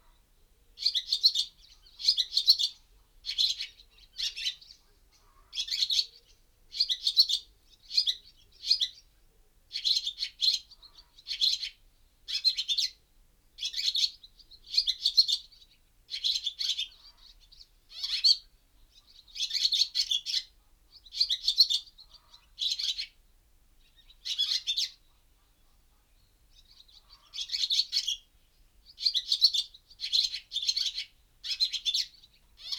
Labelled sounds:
Barn Swallow (Hirundo rustica)
- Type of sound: song